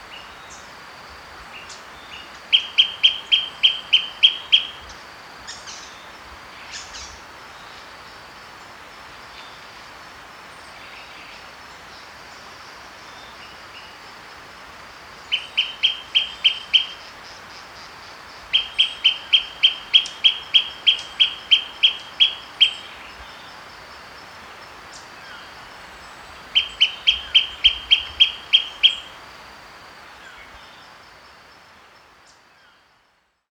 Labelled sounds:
Smoke-colored Pewee (Contopus fumigatus)
- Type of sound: song